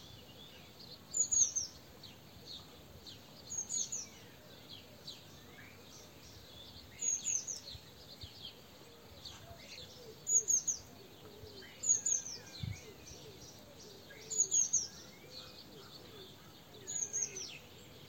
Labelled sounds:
Eurasian Blue Tit (Cyanistes caeruleus)
- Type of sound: call